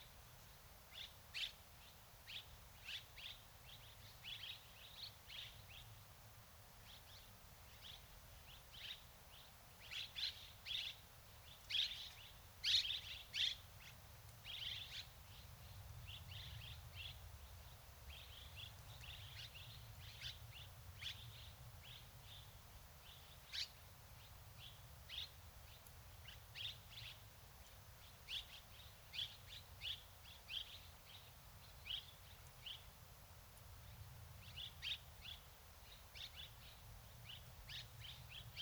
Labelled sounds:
Red-rumped Swallow (Cecropis daurica)
- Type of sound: flight call